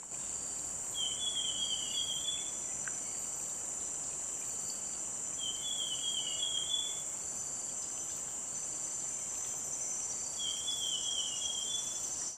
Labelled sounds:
Pale Blue Flycatcher (Cyornis unicolor)
- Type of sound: song
- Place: Hulu Langat District (near Hulu Langat), Selangor, Malaysia
- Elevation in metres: 160
- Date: 2020-09-20 11:30
- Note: Bird not seen and hidden in a bush but calls can be heard clearly for quite awhile. ID by advice from senior birders and compared with XC368656